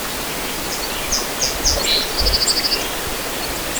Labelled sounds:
Song Sparrow (Melospiza melodia)
- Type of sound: song
- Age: adult
- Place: Sierra Nevada (near Tahoe City), Placer County, California, United States
- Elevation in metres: 1900
- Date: 2021-06-29 06:30
- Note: Recorded at the edge of a meadow. High pass (250 Hz) filter and noise reduction filter used